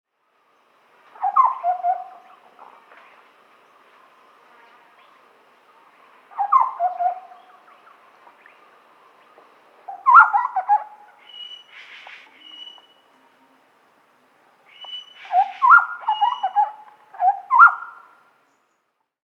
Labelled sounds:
Large Scimitar Babbler (Erythrogenys hypoleucos)
- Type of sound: call
- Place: Bokor, Cambodia
- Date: 2005-03-03